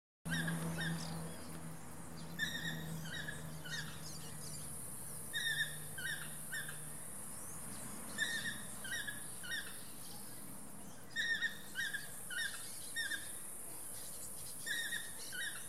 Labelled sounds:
Yellow-throated Toucan (Ramphastos ambiguus)
- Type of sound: song
- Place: Pérez Zeledón, San José, Costa Rica
- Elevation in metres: 700
- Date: 2014-12-31 12:27